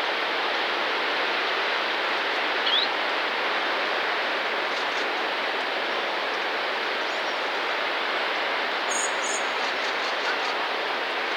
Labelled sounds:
Common Rosefinch (Carpodacus erythrinus)
- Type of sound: call